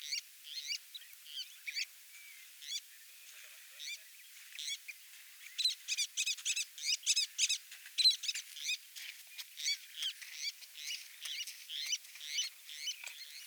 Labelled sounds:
Least Tern (Sternula antillarum)
- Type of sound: flight call
- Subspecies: browni
- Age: adult
- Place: Salina, Sinaloa, Mexico
- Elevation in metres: 0
- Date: 2020-06-08 08:00